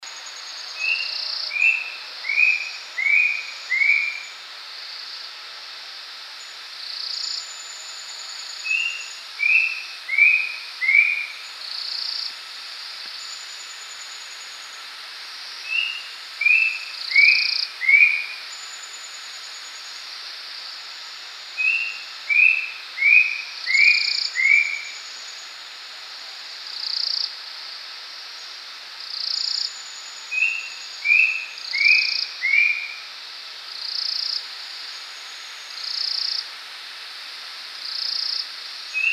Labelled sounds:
Rusty-breasted Cuckoo (Cacomantis sepulcralis)
- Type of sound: song
- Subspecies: sepulcralis
- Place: Trail to plateau, Samar National Park HQ, Eastern Visayas, Philippines
- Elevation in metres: 350
- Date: 2020-02-20 16:30